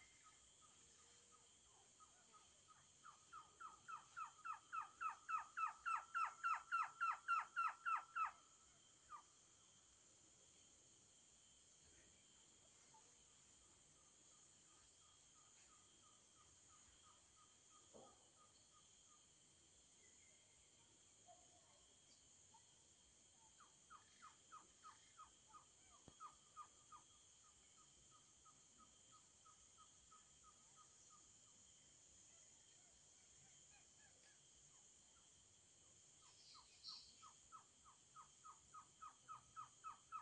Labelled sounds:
Green-backed Trogon (Trogon viridis)
- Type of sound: song